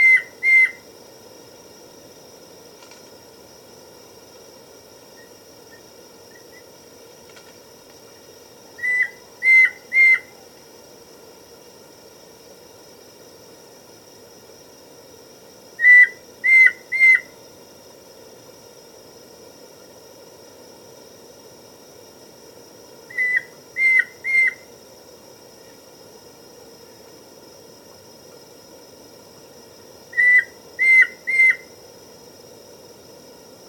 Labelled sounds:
White-bellied Antpitta (Grallaria hypoleuca)